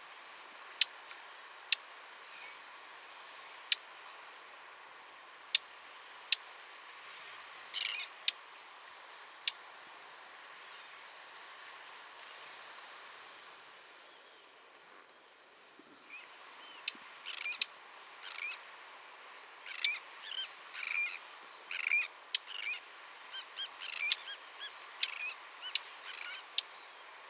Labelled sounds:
Lesser Whitethroat (Curruca curruca)
- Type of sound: call